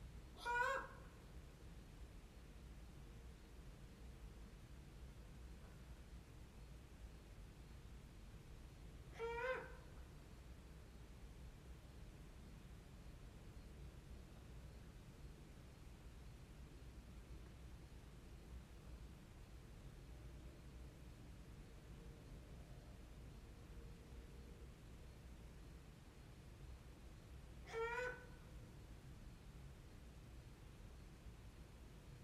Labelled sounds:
Great Horned Owl (Bubo virginianus)
- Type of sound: call